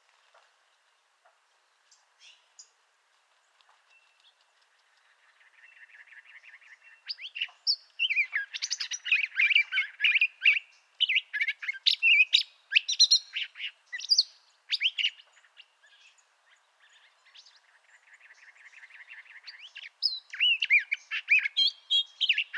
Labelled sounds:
Curve-billed Thrasher (Toxostoma curvirostre)
- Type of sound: song